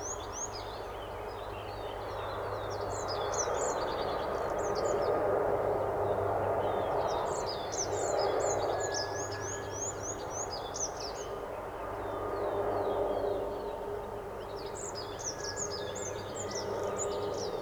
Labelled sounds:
Olive-backed Pipit (Anthus hodgsoni)
- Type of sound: song